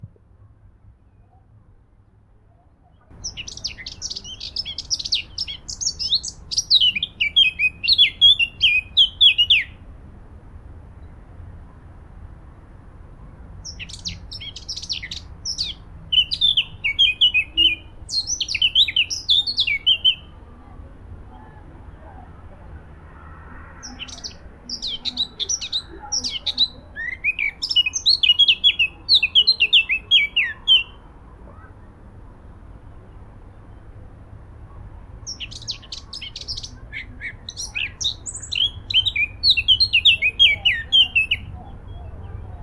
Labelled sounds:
Eurasian Blackcap (Sylvia atricapilla)
- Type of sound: song
- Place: Nago-Torbole, Provincia di Trento, Trentino-Alto Adige, Italy
- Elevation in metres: 220
- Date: 2016-06-18 10:30